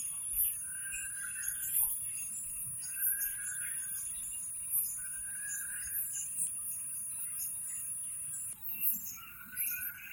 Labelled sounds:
Sumatran Frogmouth (Batrachostomus poliolophus)
- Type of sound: call
- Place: Mount Kerinci, West Sumatra, Sumatra, Indonesia
- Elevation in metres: 2100
- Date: 2015-02-25 20:00